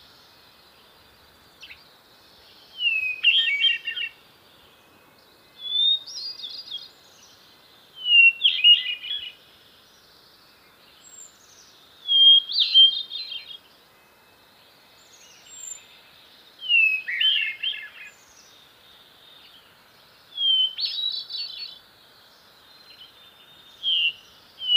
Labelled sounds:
Hermit Thrush (Catharus guttatus)
- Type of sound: song